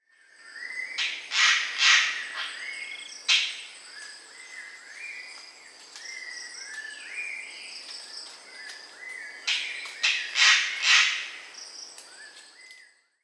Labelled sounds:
Oriental Dollarbird (Eurystomus orientalis)
- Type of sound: call
- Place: Ko Tarutao, Tarutao National Marine Park, Thailand
- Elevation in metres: 20
- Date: 2016-04-17 17:30